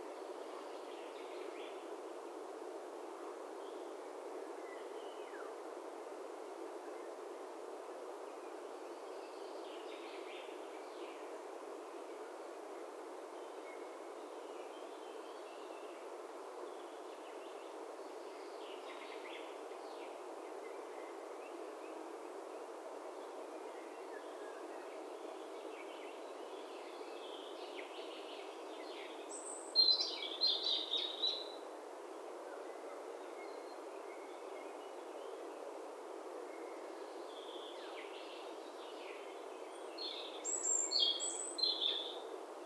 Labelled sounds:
European Robin (Erithacus rubecula)
- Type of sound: song